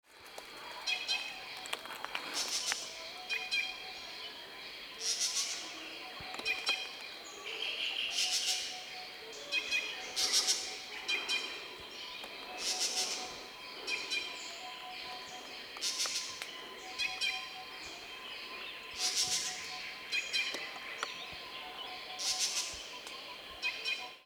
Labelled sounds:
Sharpe's Drongo (Dicrurus sharpei)
- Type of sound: call
- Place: Main Road, Kakamega Forest, Kenya
- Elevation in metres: 1600
- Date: 2018-11-12 07:30